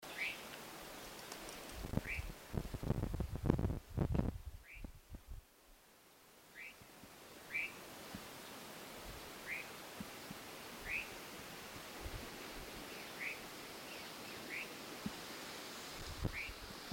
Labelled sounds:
Banded Wren (Thryophilus pleurostictus)
- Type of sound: call
- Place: Punta de Arena., Nicaragua
- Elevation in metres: 0
- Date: 2015-09-06 15:00